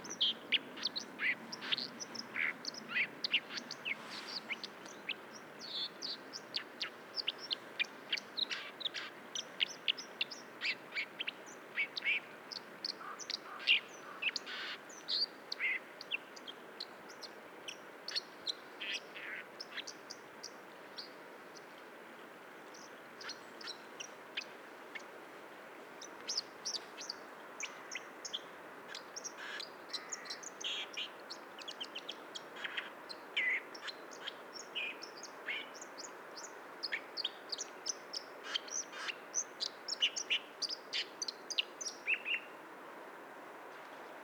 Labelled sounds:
White-throated Dipper (Cinclus cinclus)
- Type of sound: song